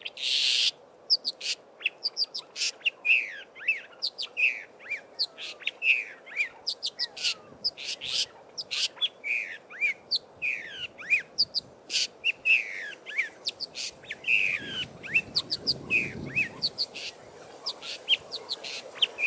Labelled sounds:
Southern Fiscal (Lanius collaris)